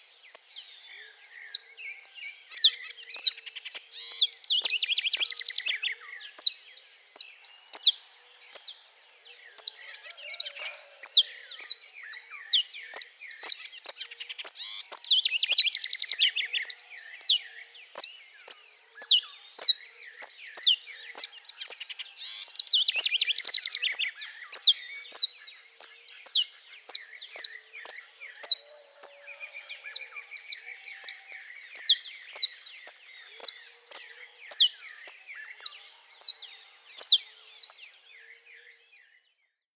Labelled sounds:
Saffron Finch (Sicalis flaveola)
- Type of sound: song
- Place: Mana Dulce, Cundinamarca, Colombia
- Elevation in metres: 380
- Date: 2020-04-04 06:00